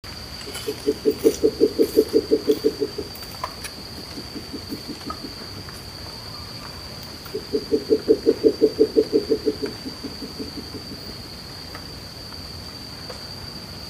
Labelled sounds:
Spectacled Owl (Pulsatrix perspicillata)
- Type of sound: song
- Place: Goiânia -GO. Alta Floresta Eventos - Av. Samambaia Campus UFGO., Brazil
- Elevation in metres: 750
- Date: 2018-04-06 5:26